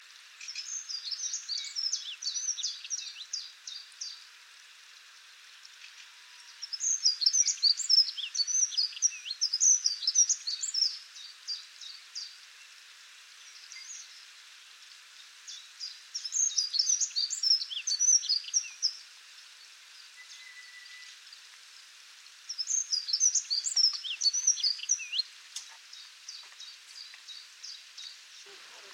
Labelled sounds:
Dunnock (Prunella modularis)
- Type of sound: song
- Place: Straumsbukta SNI, Norway
- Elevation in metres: 10
- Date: 2018-05-05 06:00
- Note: Zoom F4 and Telinga MKII stereo